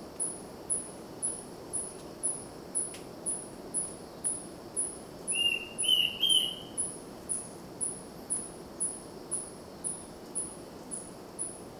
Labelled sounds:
Cundinamarca Antpitta (Grallaria kaestneri)
- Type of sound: song